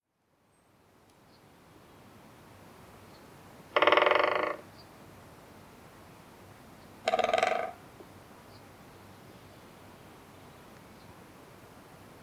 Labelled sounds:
Great Spotted Woodpecker (Dendrocopos major)
- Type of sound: alarm call, drumming
- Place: Loona, Saaremaa Parish, Saare maakond, Estonia
- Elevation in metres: 10
- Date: 2022-03-30 06:30